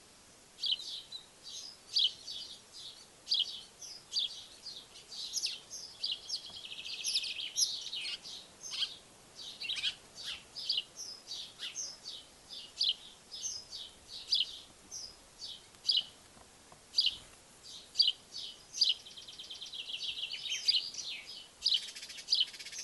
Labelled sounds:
House Sparrow (Passer domesticus)